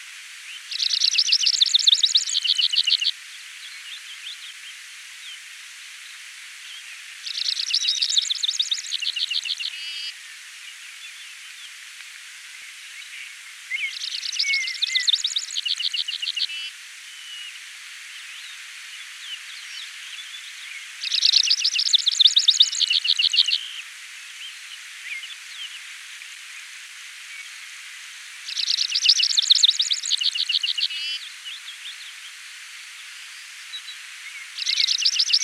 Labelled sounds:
Ochre-breasted Pipit (Anthus nattereri)
- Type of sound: song